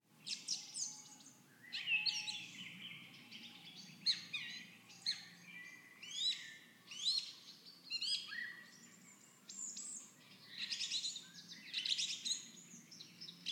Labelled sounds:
Song Thrush (Turdus philomelos)
- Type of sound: song
- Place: Gmina Urszulin (near Wólka Wytycka), Włodawa County, Lublin Voivodeship, Poland
- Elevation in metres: 170
- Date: 2024-03-20 18:30